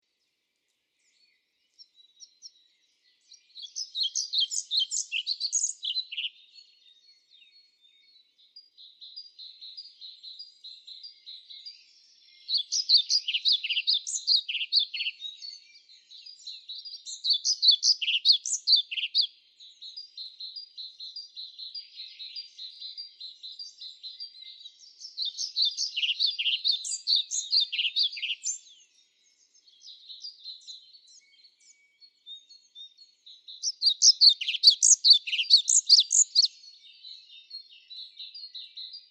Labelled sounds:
European Pied Flycatcher (Ficedula hypoleuca)
- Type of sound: song
- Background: Vink)
- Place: Groot Schietveld, Brecht, Antwerpen, Belgium
- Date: 2008-05-03 07:25